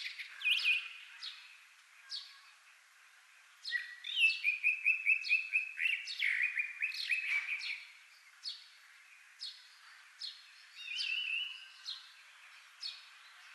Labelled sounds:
Eurasian Tree Sparrow (Passer montanus)